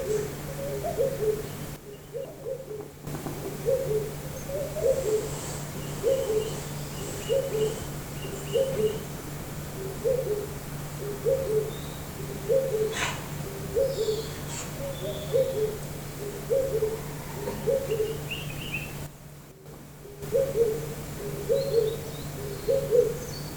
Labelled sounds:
Red-eyed Dove (Streptopelia semitorquata)